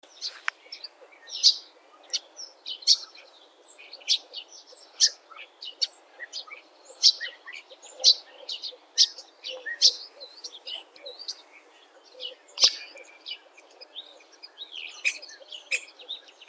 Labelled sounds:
Common Starling (Sturnus vulgaris)
- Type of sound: song
- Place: Bobingen / Schwettinger -in Bayern, Germany
- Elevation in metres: 516
- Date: 2018-05-09
- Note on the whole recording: in village-habitat in a residential area (near my home Kursana). this area is with well lay out gardens, ways ...and at all beautyfull nature. place: (( KUSAvillagEhoMeWALK-001-A )) . day/time: >Wednesday09.05.2019-- ? a clock.MEZ ( [ birWALK!!-maJUs-2018 ]) . all birds this little walk-tour now... hear here . all little walk-tours... month: 05 year: 2018 hear here